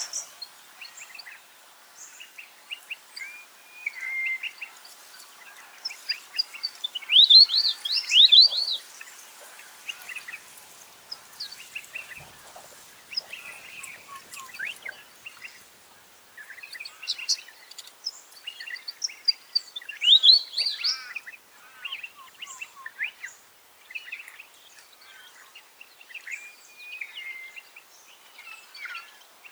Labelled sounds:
Weebill (Smicrornis brevirostris)
- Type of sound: song
- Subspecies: brevirostris
- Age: adult
- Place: Monarto Woodlands (near Monarto), The Rural City of Murray Bridge, South Australia, Australia
- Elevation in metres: 170
- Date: 2022-10-02
- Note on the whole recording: EDIT : Dewind attenuation to eliminate most of the amount of fierce wind noise . High Pass filter 250hrz to 12db. One adult bird actively foraging in the canopy in association with two striated pardalotes and a silvereye. A very windy day thus conditions not ideal for sound recording . Habitat: The park comprises remnant mallee woodland mostly yellow mallee (Eucalyptus incrassata), dry heathland, slender cypress pine (Callitris gracilis) and broom bush (Melaleuca uncinata)